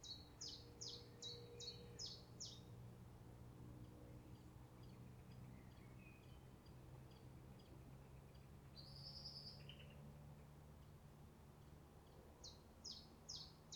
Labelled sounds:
Common Chiffchaff (Phylloscopus collybita)